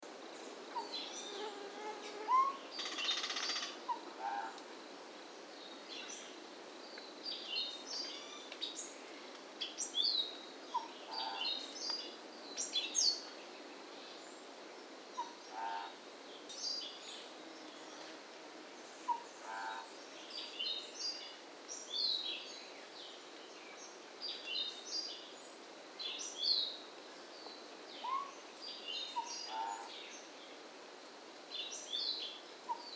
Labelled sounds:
Rufous-and-white Wren (Thryophilus rufalbus)
- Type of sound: song
- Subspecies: castanonotus
- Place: Boquete, Boquete District, Chiriquí Province, Panama
- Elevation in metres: 1400
- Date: 2019-06-29 17:00
- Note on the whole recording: On and near ground in scrubby second-growth forest. nesting in garden nearby